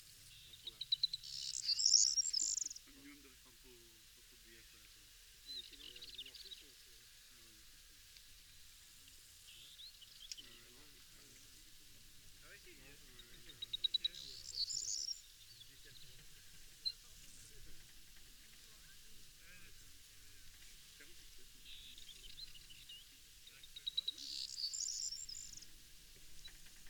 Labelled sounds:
Corn Bunting (Emberiza calandra)
- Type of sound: call
- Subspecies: calandra
- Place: Aumelas, Hérault, Languedoc-Roussillon Midi-Pyrénées, France
- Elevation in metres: 260
- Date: 2019-05-15 12:00